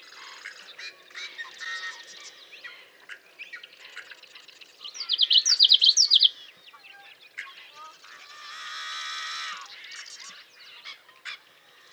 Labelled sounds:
Common Yellowthroat (Geothlypis trichas)
- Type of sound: song